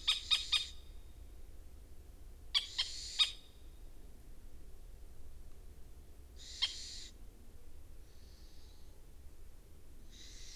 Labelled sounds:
Little Owl (Athene noctua)
- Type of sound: call